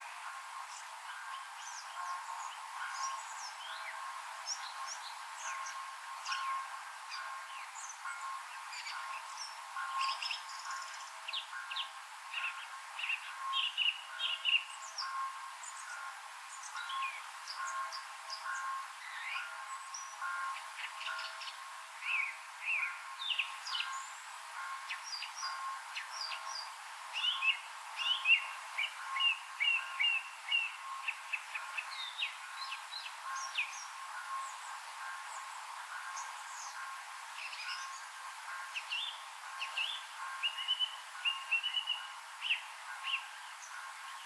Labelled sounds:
Song Thrush (Turdus philomelos)
- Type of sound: song
- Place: Neuburg-Schrobenhausen (near Neuburg), Oberbayern, Bayern, Germany
- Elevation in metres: 380
- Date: 2015-03-25 18:00